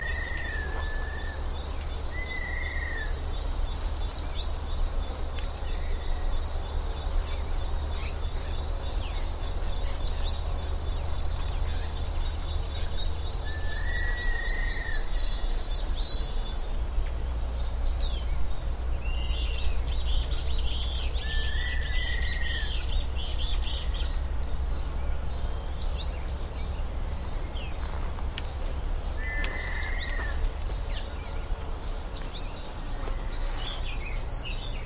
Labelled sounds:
Bananaquit (Coereba flaveola)
- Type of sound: song
- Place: Paragominas, PA, Brazil, Bacia 423
- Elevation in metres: 423
- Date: 2010-11-02 07:30